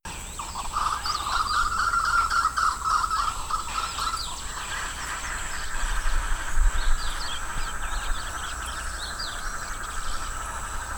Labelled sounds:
Greater Ani (Crotophaga major)
- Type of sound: song
- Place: San Francisco Nature Reserve, Torti, Panama
- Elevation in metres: 320
- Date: 2017-06-07 07:37
- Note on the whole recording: Anis singing in small trees about 10 m from me. In the same area, and probably the same individuals, as XC370187